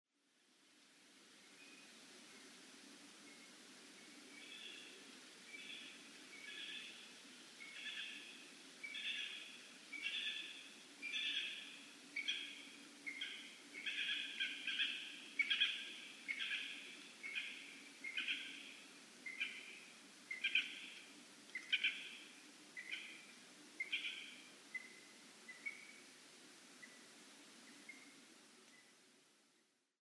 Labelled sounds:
Grey-headed Woodpecker (Picus canus)
- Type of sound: alarm call, flight call
- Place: Palasi, Vinni Parish, Lääne-Viru maakond, Estonia
- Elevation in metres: 80
- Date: 2017-09-28 19:00
- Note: Part of a recording of the whole night. Bird not seen. Location mixed forest. Alarm call or flight distress-call. Grey-Headed Woodpecker (Picus canus)? Highpass filtered for passing airplane. Internal mics Sony PCM-M10. Sounds like XC158896